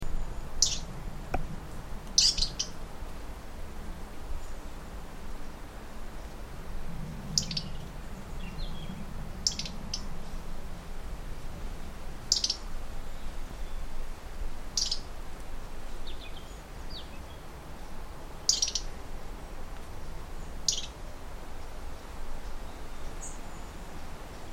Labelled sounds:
European Robin (Erithacus rubecula)
- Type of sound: call, song
- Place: A Madanela, Melide A Coruña, Galicia, Spain
- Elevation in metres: 480
- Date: 2021-10-11 15:30